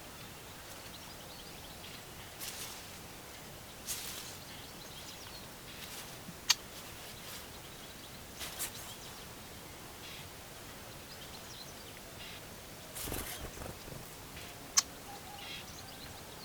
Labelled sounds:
Paddyfield Warbler (Acrocephalus agricola)